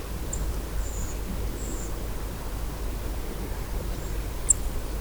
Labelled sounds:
Song Thrush (Turdus philomelos)
- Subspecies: philomelos